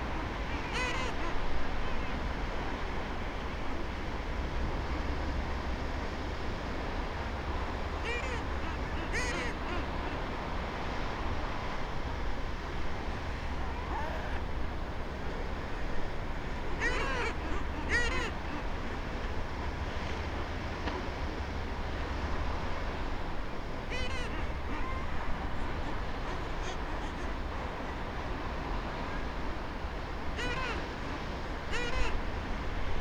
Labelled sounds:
Common Murre (Uria aalge)
- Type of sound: call